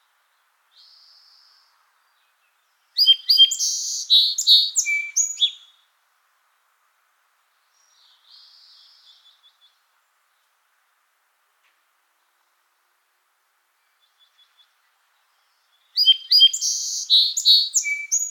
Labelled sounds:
Song Sparrow (Melospiza melodia)
- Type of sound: song